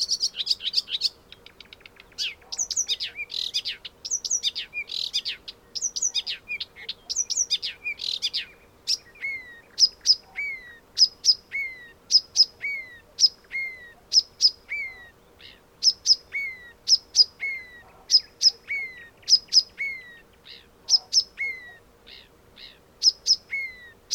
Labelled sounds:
Blyth's Reed Warbler (Acrocephalus dumetorum)
- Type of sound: song